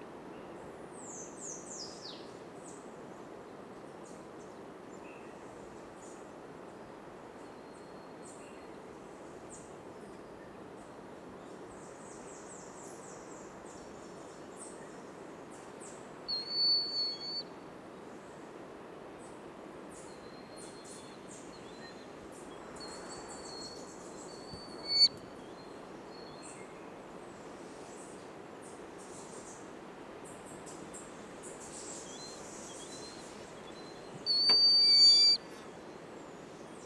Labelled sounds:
Broad-winged Hawk (Buteo platypterus)
- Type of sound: flight call